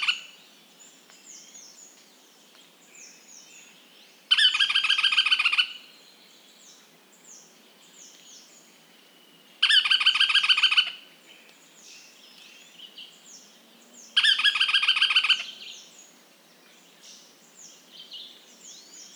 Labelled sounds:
White-eyed Foliage-gleaner (Automolus leucophthalmus)
- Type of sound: song